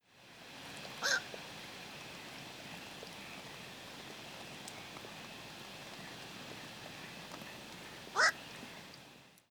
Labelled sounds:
Black-crowned Night Heron (Nycticorax nycticorax)
- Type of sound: flight call
- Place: Lisle-sur-Tarn, Tarn, Occitanie, France
- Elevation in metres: 130
- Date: 2020-07-02 22:15